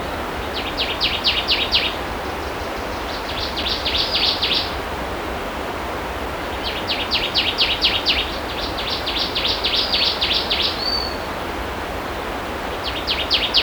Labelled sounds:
Evergreen Forest Warbler (Bradypterus lopezi)
- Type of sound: call, song
- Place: Kisinga Rugaro Forest Reserve (aka - Kisinga Lugano), Tanzania
- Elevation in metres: 1770
- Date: 1992-01-31 06:15